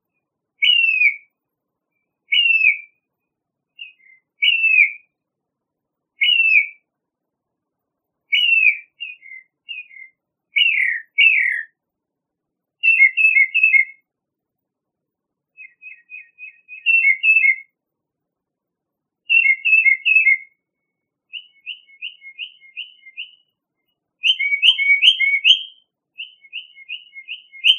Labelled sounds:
Northern Mockingbird (Mimus polyglottos)
- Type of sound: call